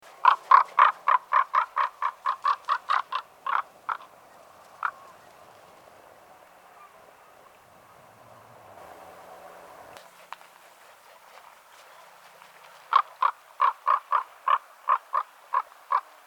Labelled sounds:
Northern Raven (Corvus corax)
- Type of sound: call
- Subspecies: principalis
- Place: Safety Sound, Nome Census Area, Alaska, United States
- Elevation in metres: 0
- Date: 2015-05-31 17:24